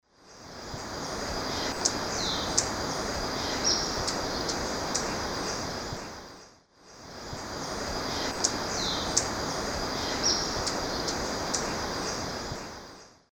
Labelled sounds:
Violet-headed Hummingbird (Klais guimeti)
- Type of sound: call
- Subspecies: guimeti
- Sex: male
- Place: Napo: km 11.6 Narupa-Loreto road, Ecuador
- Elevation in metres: 1275
- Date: 2001-03-12